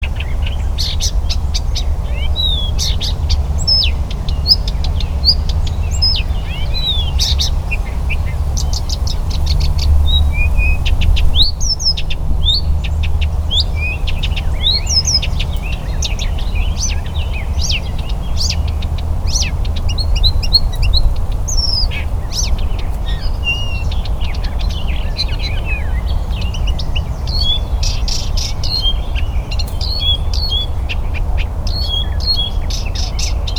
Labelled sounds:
Blyth's Reed Warbler (Acrocephalus dumetorum)
- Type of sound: song
- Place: Cheboksary, gorod Cheboksary, Республика Чувашская - Чувашия, Russian Federation
- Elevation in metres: 190
- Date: 2016-05-14 10:00